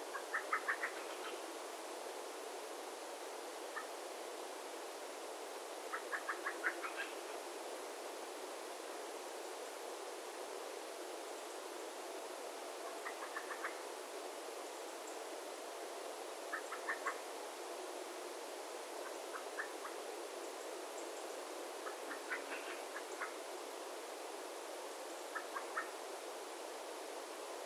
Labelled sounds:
Fieldfare (Turdus pilaris)
- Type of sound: call